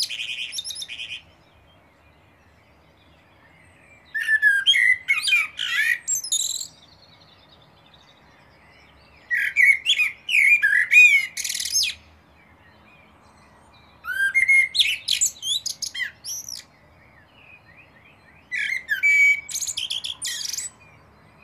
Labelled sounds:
Common Blackbird (Turdus merula)
- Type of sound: song